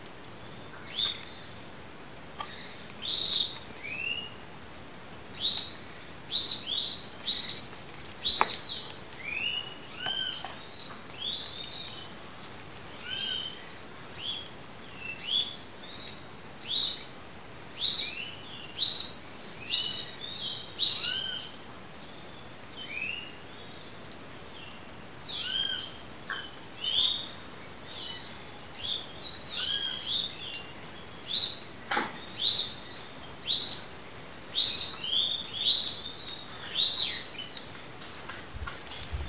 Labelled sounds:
Orange-eyed Flatbill (Tolmomyias traylori)
- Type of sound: song
- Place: Finca el Escondite, Vereda la Joya, Villagarzón, Putumayo, Colombia
- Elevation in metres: 300
- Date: 2020-02-06 11:00